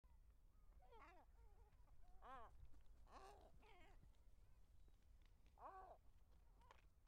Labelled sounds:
Pallas's Gull (Ichthyaetus ichthyaetus)
- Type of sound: call
- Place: Yiti, Oman
- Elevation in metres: 0
- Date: 2019-02-24 09:30